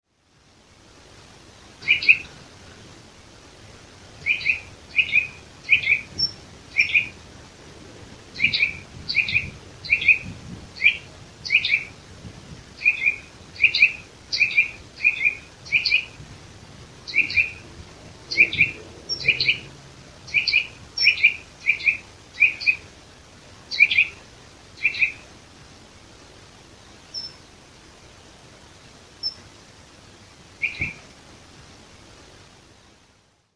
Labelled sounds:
Eurasian Nuthatch (Sitta europaea)
- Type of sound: alarm call
- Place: Belchovi nivi, Strelcha, Pazardzhik Province, Bulgaria
- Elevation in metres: 650
- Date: 2016-02-25 13:47